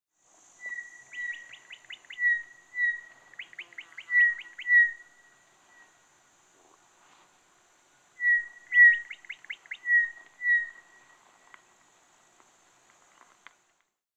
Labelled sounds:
Bokmakierie (Telophorus zeylonus)